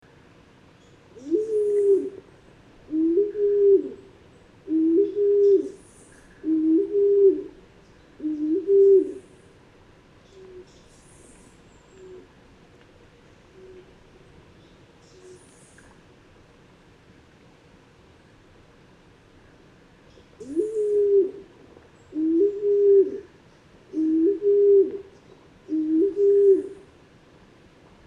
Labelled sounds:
Ring-tailed Pigeon (Patagioenas caribaea)
- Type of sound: song
- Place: Silver Hill Gap, St. Andrew, Jamaica
- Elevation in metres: 1100
- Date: 2016-03-16 07:00
- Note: natural vocalization; songs from a bird perched high in tall, humid montane forest